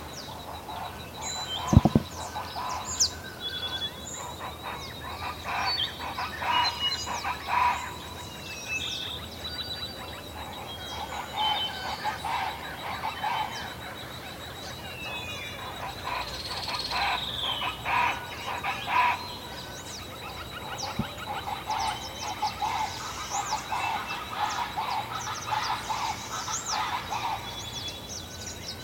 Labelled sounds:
Rufous-headed Chachalaca (Ortalis erythroptera)
- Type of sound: call
- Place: Piñas (near Moromoro), Piñas, El Oro, Ecuador
- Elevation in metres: 1000
- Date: 2022-11-08 10:00